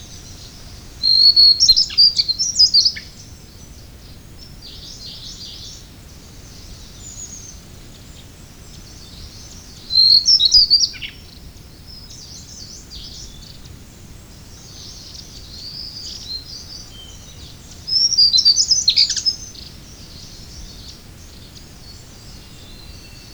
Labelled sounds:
Himalayan Shortwing (Brachypteryx cruralis)
- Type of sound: song